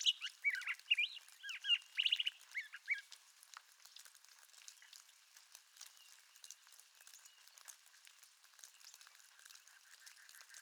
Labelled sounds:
Curve-billed Thrasher (Toxostoma curvirostre)
- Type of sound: song